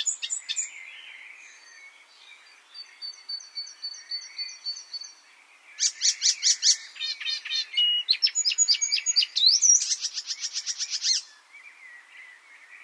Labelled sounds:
Icterine Warbler (Hippolais icterina)
- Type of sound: song